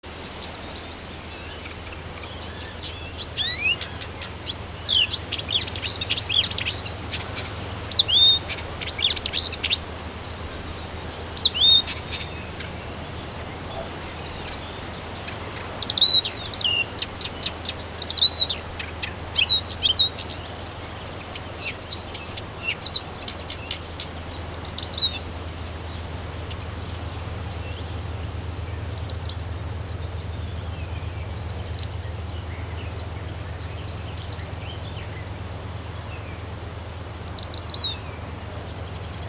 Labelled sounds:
Blyth's Reed Warbler (Acrocephalus dumetorum)
- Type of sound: song
- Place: Mariinsko-Posadskiy rayon, Chuvashia, Russian Federation
- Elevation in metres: 50
- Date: 2017-05-24 06:00